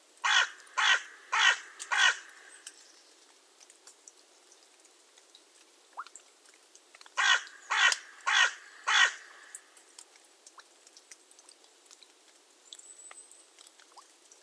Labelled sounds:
Hooded Crow (Corvus cornix)
- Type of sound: call